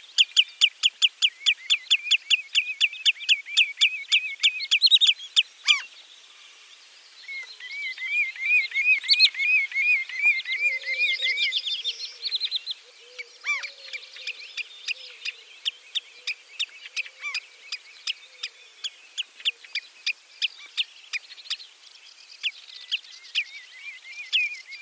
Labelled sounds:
Common Redshank (Tringa totanus)